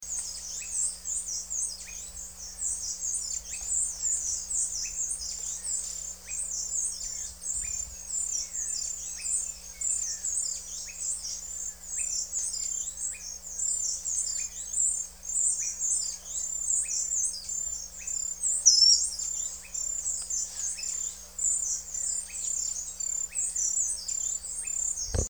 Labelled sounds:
Streak-throated Hermit (Phaethornis rupurumii)
- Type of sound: song, Lek
- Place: Cantá, Roraima, Brazil
- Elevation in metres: 80
- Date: 2022-01-12 07:07